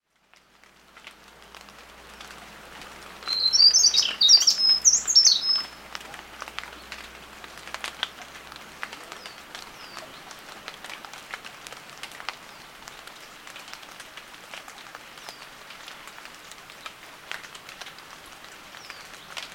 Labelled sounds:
Himalayan Shortwing (Brachypteryx cruralis)
- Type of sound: song
- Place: Ang Ka Summit Trail, Doi Inthanon National Park, Thailand
- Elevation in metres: 2600
- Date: 2014-07-08 17:15
- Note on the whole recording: Same bird as XC188078